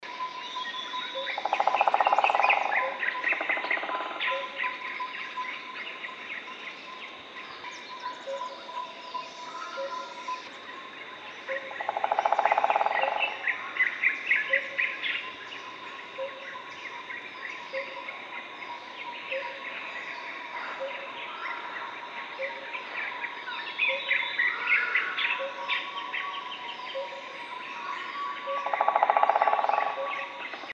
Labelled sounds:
Yellow-crested Woodpecker (Chloropicus xantholophus)
- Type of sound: drumming
- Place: Rondo Retreat garden and nearby trail system, Kakamega Forest, Kakamega County, Kenya
- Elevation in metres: 1600
- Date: 2018-11-22 08:12